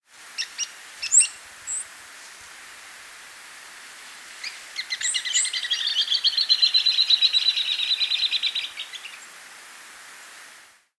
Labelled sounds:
Creamy-crested Spinetail (Cranioleuca albicapilla)
- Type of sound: song
- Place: Peñas, Cuzco, Peru
- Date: 2009-08-01 13:00
- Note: ID certainty 100%. (Archiv. tape 547 side A track 145 seq. A)